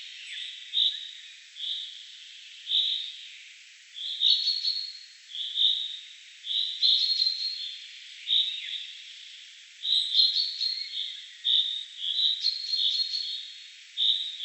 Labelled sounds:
Common Chaffinch (Fringilla coelebs)